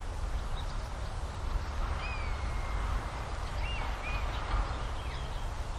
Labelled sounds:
Red Kite (Milvus milvus)
- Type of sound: call
- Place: Gmina Milicz (near Wszewilki), Milicz County, Lower Silesian Voivodeship, Poland
- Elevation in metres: 100
- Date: 2014-06-04 10:33